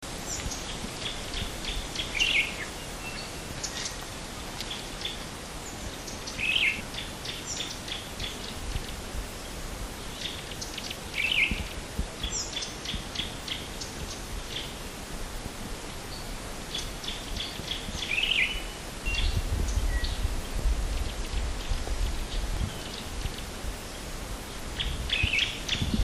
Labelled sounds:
Sombre Greenbul (Andropadus importunus)
- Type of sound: call
- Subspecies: insularis
- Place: Sultan Hamud, Kenya
- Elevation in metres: 1300
- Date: 2011-01-25 00:00